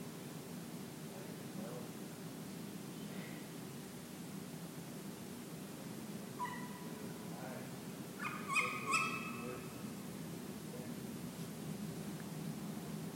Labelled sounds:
Tawny Owl (Strix aluco)
- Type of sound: call